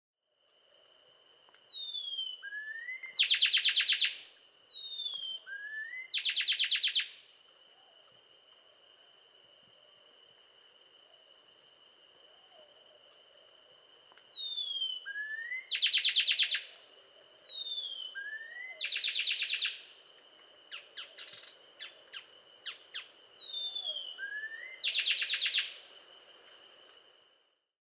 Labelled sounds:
Coraya Wren (Pheugopedius coraya)
- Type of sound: song
- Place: Colakreek, Para, Suriname
- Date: 2014-03-21 16:30